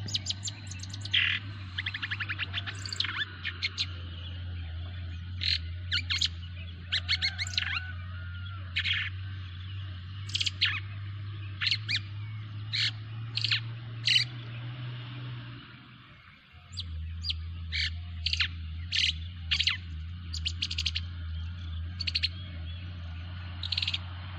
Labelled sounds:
White-browed Sparrow-Weaver (Plocepasser mahali)
- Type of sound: song